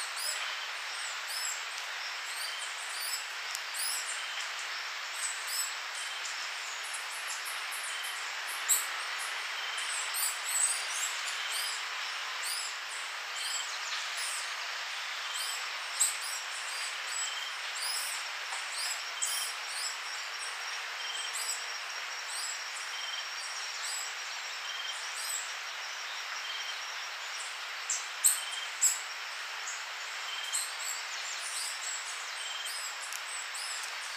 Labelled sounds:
Slaty-capped Flycatcher (Leptopogon superciliaris)